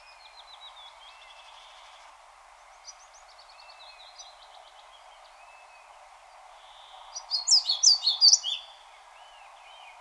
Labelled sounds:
European Pied Flycatcher (Ficedula hypoleuca)